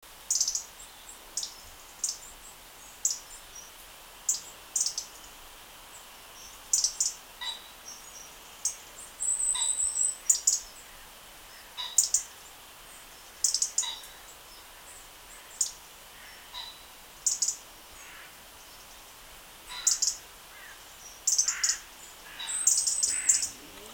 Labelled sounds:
European Robin (Erithacus rubecula)
- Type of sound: call
- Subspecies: melophilus
- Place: Send, Surrey, England, United Kingdom
- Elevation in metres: 20